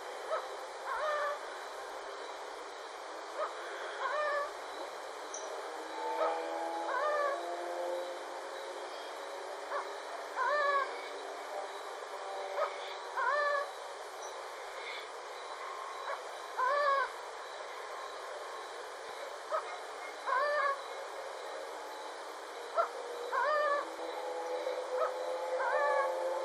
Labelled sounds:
Burrowing Owl (Athene cunicularia)
- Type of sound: call